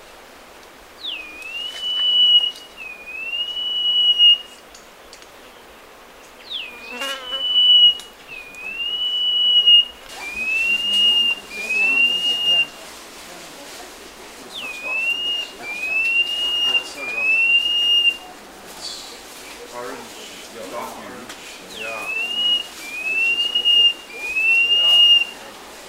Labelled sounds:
Crossley's Vanga (Mystacornis crossleyi)
- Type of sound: song